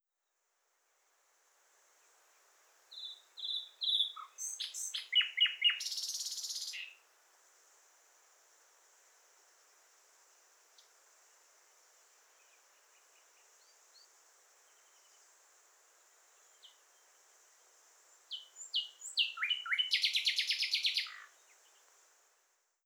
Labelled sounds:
Common Nightingale (Luscinia megarhynchos)
- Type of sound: song
- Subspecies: golzii
- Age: adult
- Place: Miron Camp, Dashmandy, Балҷувон, Вилояти Хатлон, Tajikistan
- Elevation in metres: 2400
- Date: 2022-06-14 08:00